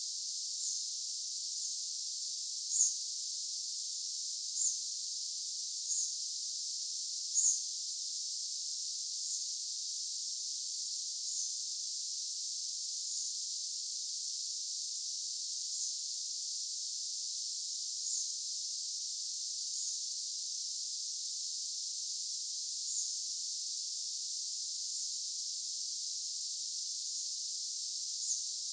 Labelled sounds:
Hawfinch (Coccothraustes coccothraustes)
- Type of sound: call
- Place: Augsburg, Bavarian Swabia, Bavaria, Germany
- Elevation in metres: 500
- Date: 2015-11-28 07:30